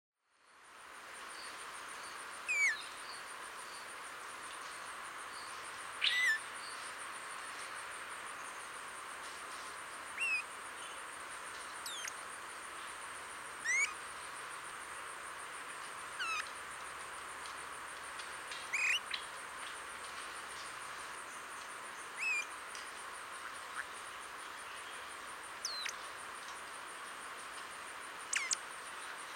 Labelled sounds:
Fanti Saw-wing (Psalidoprocne obscura)
- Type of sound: song
- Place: Serrekunda, Kombo North, West Coast Region, Gambia
- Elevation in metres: 20
- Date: 2018-06-18 17:00
- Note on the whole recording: Song-like vocalization of a perched bird